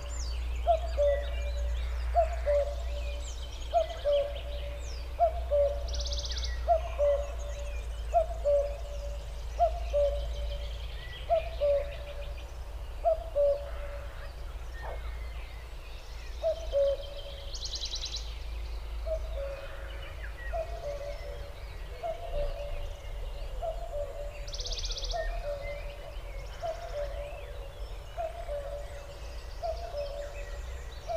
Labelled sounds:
Common Cuckoo (Cuculus canorus)
- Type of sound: song